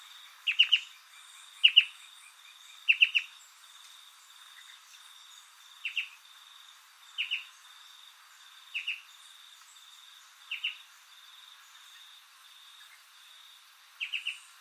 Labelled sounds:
Ash-throated Antwren (Herpsilochmus parkeri)
- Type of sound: call
- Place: Quebrada Mishquiyacu, Moyobamba, San Martin, Peru
- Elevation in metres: 1600
- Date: 2015-06-25 10:00
- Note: pair first responded to playback with calls and eventually began to sing